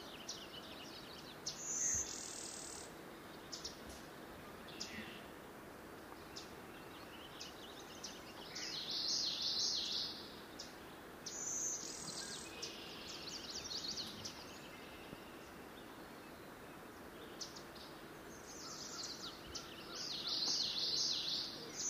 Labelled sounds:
Blue-winged Warbler (Vermivora cyanoptera)
- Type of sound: song